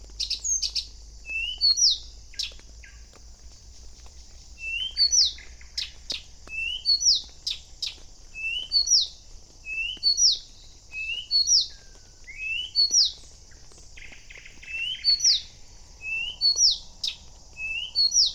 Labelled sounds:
Blyth's Reed Warbler (Acrocephalus dumetorum)
- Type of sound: song